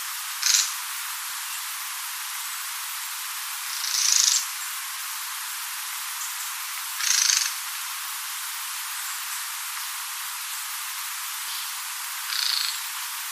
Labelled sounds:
Mistle Thrush (Turdus viscivorus)
- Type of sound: alarm call
- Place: Serres-Castet, Pyrénées-Atlantiques, Aquitaine, France
- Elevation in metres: 240
- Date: 2013-12-25 11:30